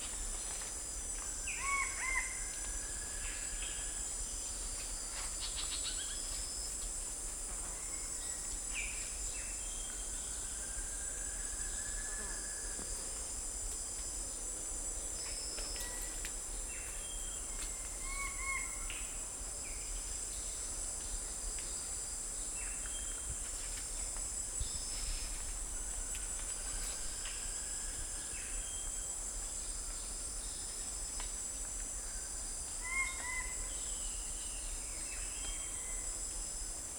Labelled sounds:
King Bird-of-paradise (Cicinnurus regius)
- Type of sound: call